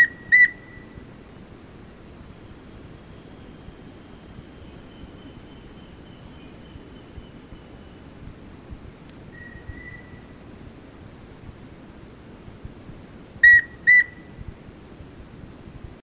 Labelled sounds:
Rufous-breasted Antthrush (Formicarius rufipectus)
- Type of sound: song